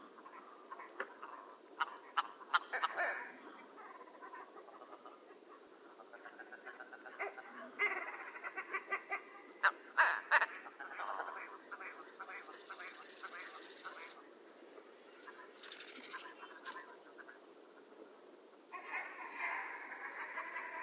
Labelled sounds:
Willow Ptarmigan (Lagopus lagopus)
- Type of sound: Display, song
- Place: Straumsbukta SNI, Norway
- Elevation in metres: 10
- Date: 2016-03-22 05:00
- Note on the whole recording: Several birds displaying on snowy ground, -7C and clear skies. Zoom H5 Telinga stereo mic Pro-X